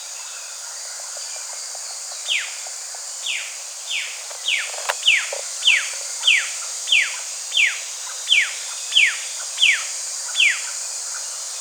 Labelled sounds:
Black-backed Puffback (Dryoscopus cubla)
- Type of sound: call
- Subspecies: affinis
- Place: Jozani Forest NP, Kusini, Unguja South Region, Tanzania
- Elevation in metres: 20
- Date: 2021-01-20 07:53